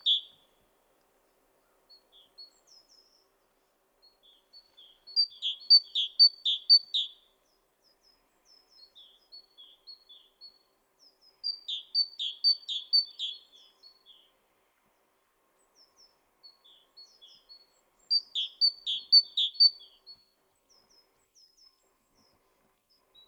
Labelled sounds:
Great Tit (Parus major)
- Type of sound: song